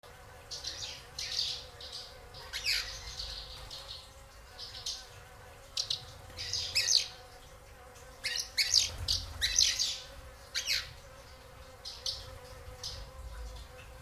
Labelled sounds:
Eurasian Crag Martin (Ptyonoprogne rupestris)
- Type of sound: call, flight call, song
- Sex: female, male
- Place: almonaster la real, huelva, andalucía, Spain
- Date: 2017-05-02
- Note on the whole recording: Gran colonia de la especie instalada en la iglesia de un pequeño pueblo de la sierra rodeado de bosques